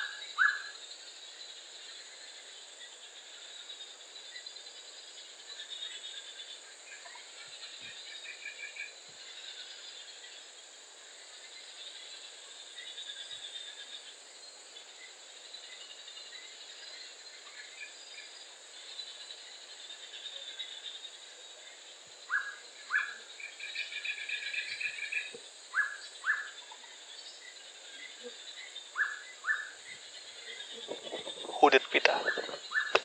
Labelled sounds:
Hooded Pitta (Pitta sordida)
- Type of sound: song